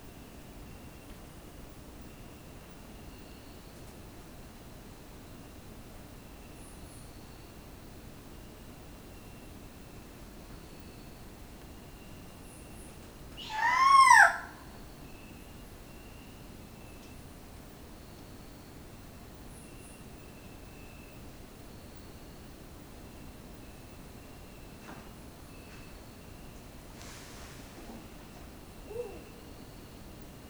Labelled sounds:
Black-banded Owl (Strix huhula)
- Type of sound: call